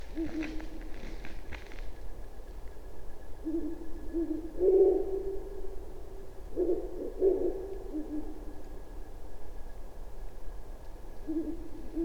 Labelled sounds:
Ural Owl (Strix uralensis)
- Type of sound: song
- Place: Östervålaområdet, Uppland, Sweden
- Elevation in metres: 60
- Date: 2024-04-15 23:19